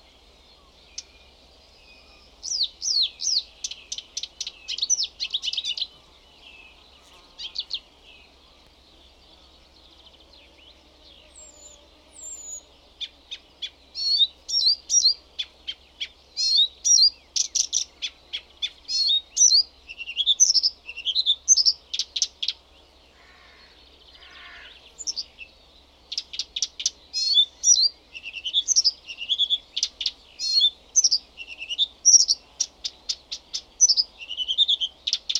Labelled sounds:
Blyth's Reed Warbler (Acrocephalus dumetorum)
- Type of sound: song